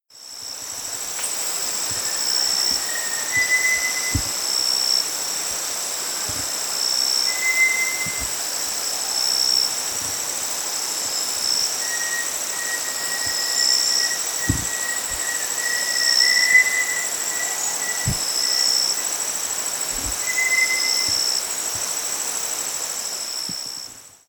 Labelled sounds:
Rusty Tinamou (Crypturellus brevirostris)
- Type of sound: duet, song
- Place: Kourou, piste de la Montagne Plomb, French Guiana
- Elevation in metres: 10
- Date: 2020-07-16 06:00
- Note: Very poor recording of a duet at dawn. It starts with a secondary vocalization (single whistles), followed by a long(primary) song at 11th s